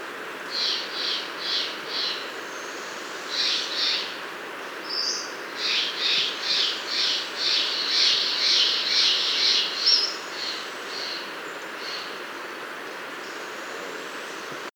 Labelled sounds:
Steller's Jay (Cyanocitta stelleri)
- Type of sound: call
- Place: Jones Lake, Canada
- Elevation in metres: 650
- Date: 2019-07-21 05:00
- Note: The recording was processed with a high pass filter (1000 Hz, 6dB), noise reduction (level 5), and normalization (to -3dB)